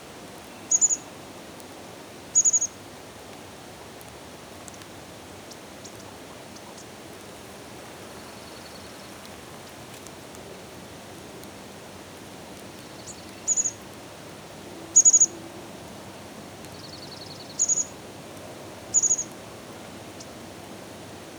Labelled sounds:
American Bushtit (Psaltriparus minimus)
- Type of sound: song